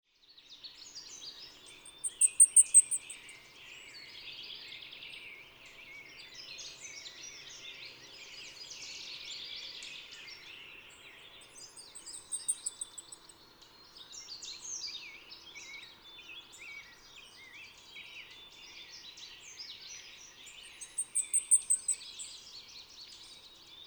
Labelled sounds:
Blackpoll Warbler (Setophaga striata)
- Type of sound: call, song
- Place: Elsen's Hill, DuPage County, Illinois, United States
- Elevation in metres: 240
- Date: 2020-05-22 05:51